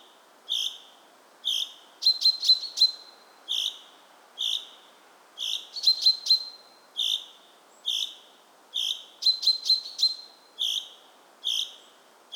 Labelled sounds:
Common Chaffinch (Fringilla coelebs)